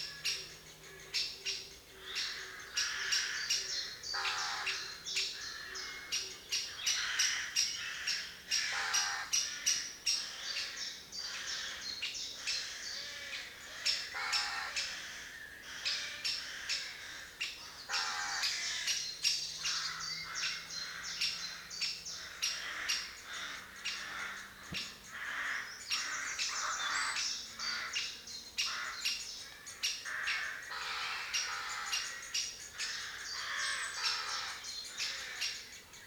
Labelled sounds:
Great Spotted Woodpecker (Dendrocopos major)